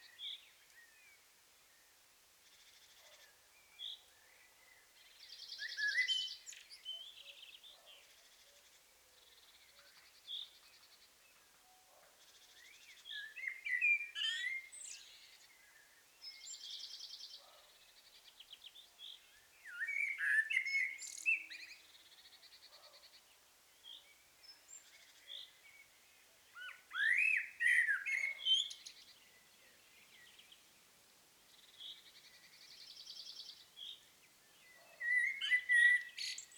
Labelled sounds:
Common Blackbird (Turdus merula)
- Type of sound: song